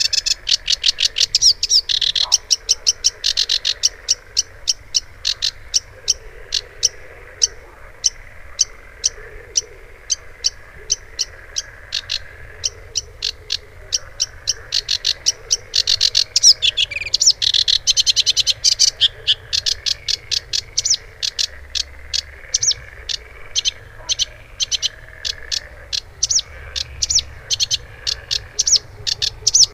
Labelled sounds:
Sedge Warbler (Acrocephalus schoenobaenus)
- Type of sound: song